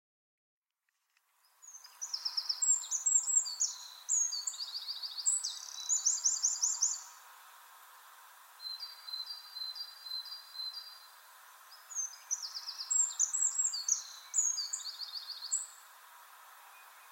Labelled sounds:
Eurasian Wren (Troglodytes troglodytes)
- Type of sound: song
- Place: Langgewann, Heidelberg, Baden-Württemberg, DE, Germany
- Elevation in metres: 110
- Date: 2021-03-26 06:26